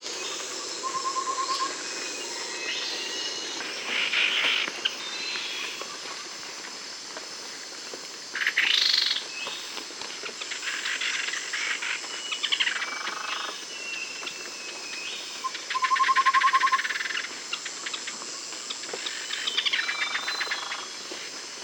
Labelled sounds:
Grey-hooded Babbler (Cyanoderma bicolor)
- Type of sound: call, song
- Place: Borneo Rainforest Lodge, Danum Valley, Sabah, Borneo, Malaysia
- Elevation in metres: 150
- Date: 2013-12-25 06:33